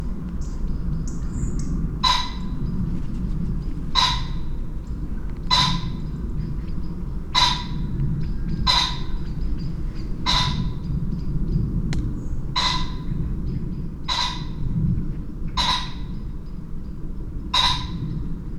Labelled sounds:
Common Pheasant (Phasianus colchicus)
- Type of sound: call, flight call
- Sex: male
- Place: Ryedale District (near West Lutton), North Yorkshire, England, United Kingdom
- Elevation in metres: 100
- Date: 2008-01-08 07:45
- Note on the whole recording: Pheasant soundscape ... bird calls then flight ... parabolic reflector ... not filtered ... some recordist sounds ... and sheep ... and aeroplane